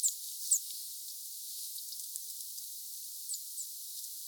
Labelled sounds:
Field Sparrow (Spizella pusilla)
- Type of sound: flight call
- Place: Sandy Hook, Monmouth Co., NJ, United States
- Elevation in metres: 0
- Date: 2022-01-28 08:00